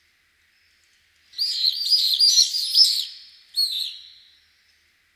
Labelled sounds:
Pallid Swift (Apus pallidus)
- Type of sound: call, duet
- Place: Sevilla, Spain
- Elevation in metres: 10
- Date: 2016-05-05 20:00